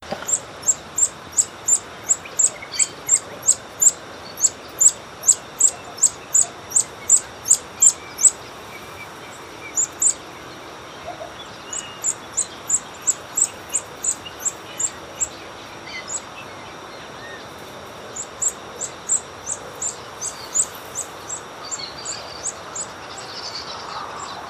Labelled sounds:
Planalto Hermit (Phaethornis pretrei)
- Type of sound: song
- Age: adult
- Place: Setor Samambaia, mata seca, perto da UFG-Agronomia, Goiânia-Goiás, Brazil
- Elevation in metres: 750
- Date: 2020-08-21 6:49